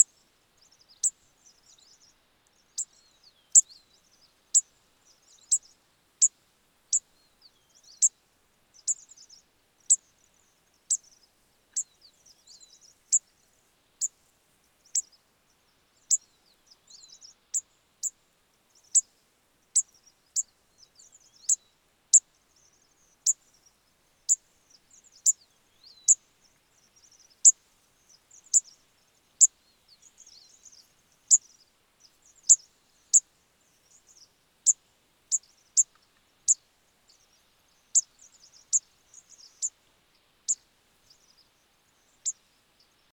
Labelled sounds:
Grey-sided Bush Warbler (Cettia brunnifrons)
- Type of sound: call